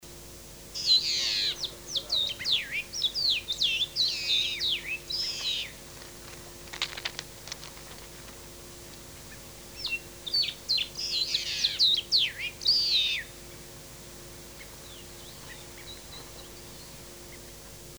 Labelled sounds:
Long-tailed Meadowlark (Leistes loyca)
- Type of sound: song
- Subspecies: loyca
- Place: Santa Cruz: near n side of Lago Cardiel, Argentina
- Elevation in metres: 700
- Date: 1984-02-12
- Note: Group